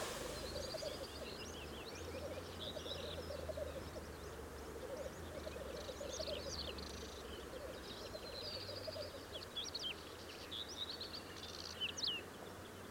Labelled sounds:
Black Grouse (Lyrurus tetrix)
- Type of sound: song
- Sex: male
- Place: Sentiers de randonnée col de la Colombière (near Le Reposoir), Haute-Savoie, Auvergne-Rhône-Alpes, France
- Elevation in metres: 1600
- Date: 2021-05-27 07:30